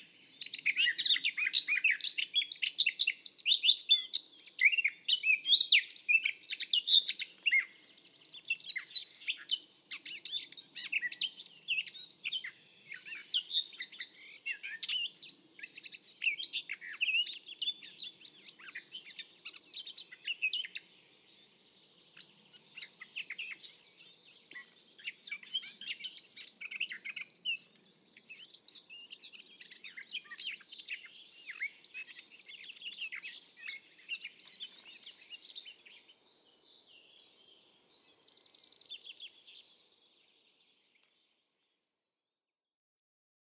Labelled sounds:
Eurasian Blackcap (Sylvia atricapilla)